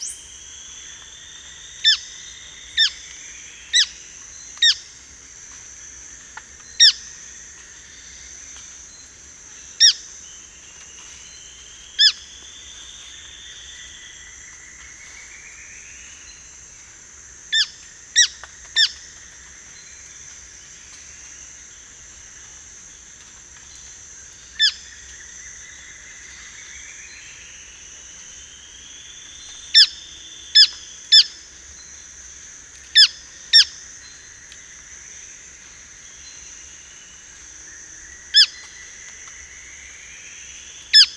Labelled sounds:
White-flanked Antwren (Myrmotherula axillaris)
- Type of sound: call